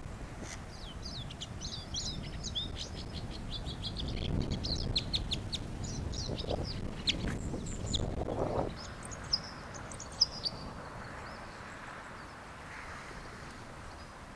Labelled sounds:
Red Crossbill (Loxia curvirostra)